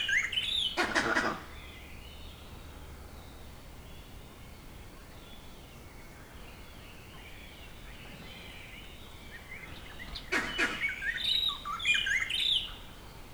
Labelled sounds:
White-browed Robin-Chat (Cossypha heuglini)